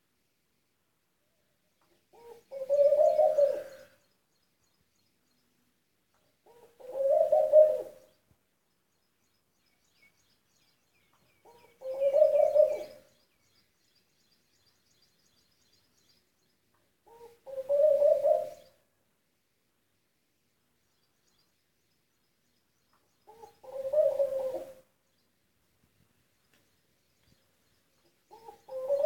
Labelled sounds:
Laughing Dove (Spilopelia senegalensis)
- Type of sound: song